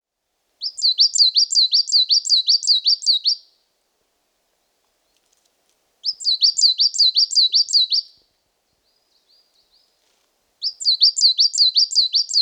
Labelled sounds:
Coal Tit (Periparus ater)
- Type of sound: call, song
- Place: Kesli, Mersin, Turkey
- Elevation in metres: 1300
- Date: 2020-12-18 12:35
- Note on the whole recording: A short fight at the end of the recording. High-pass filtered (750Hz, 6dB). r-05 + pro-mini